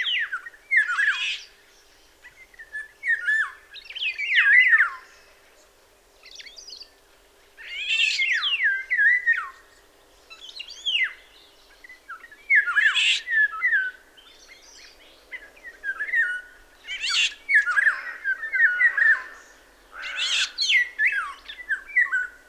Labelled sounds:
Eurasian Golden Oriole (Oriolus oriolus)